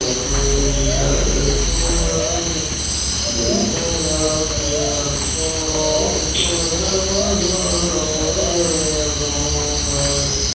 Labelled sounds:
Brown Hawk-Owl (Ninox scutulata)
- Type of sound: call
- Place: Mallapuzhassery, Pathanamthitta, Kerala, India
- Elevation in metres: 10
- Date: 2018-10-14 03:00
- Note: A lone bird was calling at night. Recorded and processed using Yu Yureka2/RecForge II/Ocenaudio